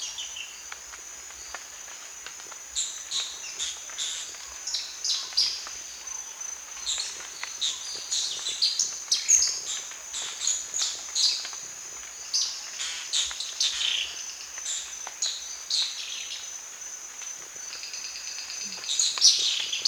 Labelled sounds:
Golden-headed Manakin (Ceratopipra erythrocephala)
- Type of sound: lekking